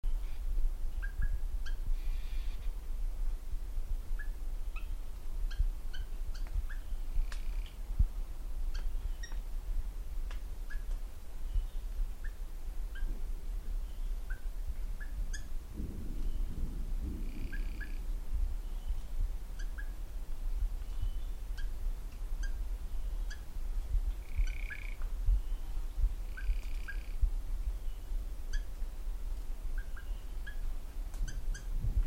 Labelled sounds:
Chestnut-bellied Thrush (Turdus fulviventris)
- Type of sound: call
- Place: Monte Jilgada/El Progreso, S. Cord. del Condor, Cajamarca, Peru
- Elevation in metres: 2100
- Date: 1999-11-16 14:00